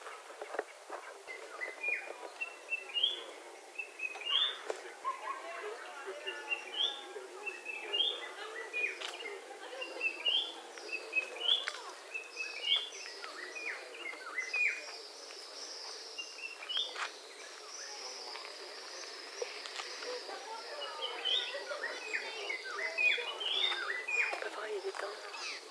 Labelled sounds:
White-browed Robin-Chat (Cossypha heuglini)
- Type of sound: song
- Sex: female, male
- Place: Babati, Manyara Region, Tanzania
- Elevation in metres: 1200
- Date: 2018-06-13 18:30
- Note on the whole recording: Duo